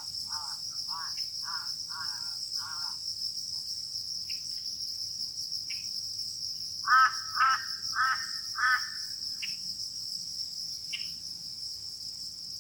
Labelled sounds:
Torresian Crow (Corvus orru)